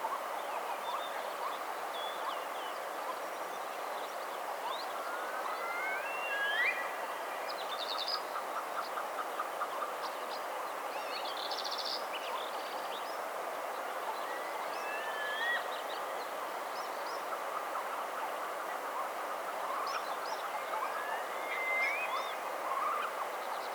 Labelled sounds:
Altai Snowcock (Tetraogallus altaicus)